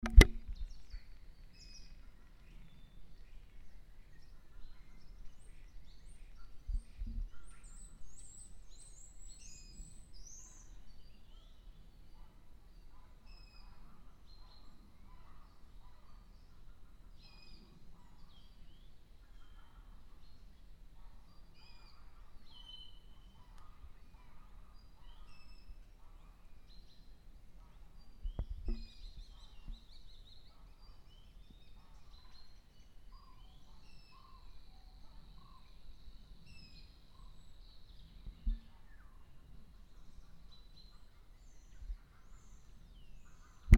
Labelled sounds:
Water Rail (Rallus aquaticus)
- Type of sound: call
- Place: Gmina Milicz (near Niesułowice), milicki, Województwo dolnośląskie, Poland
- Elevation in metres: 110
- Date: 2016-04-07 18:00
- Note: Recording not modifited, bird heard from reed bed